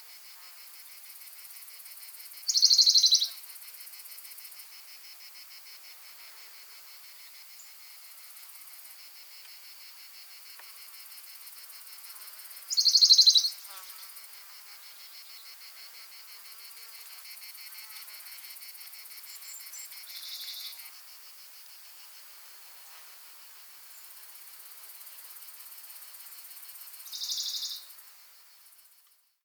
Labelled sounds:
Western Bonelli's Warbler (Phylloscopus bonelli)
- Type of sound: call